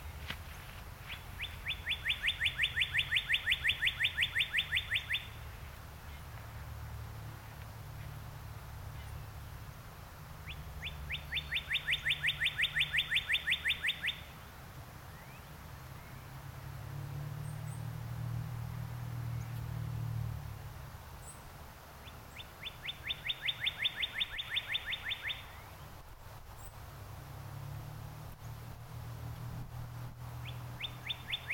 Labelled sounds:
Northern Cardinal (Cardinalis cardinalis)
- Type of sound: song
- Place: Walpole (near Norfolk), Norfolk County, Massachusetts, United States
- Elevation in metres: 40
- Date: 2020-03-22 08:30
- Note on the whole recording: High pass filter with 750 Hz cutoff and 6dB rolloff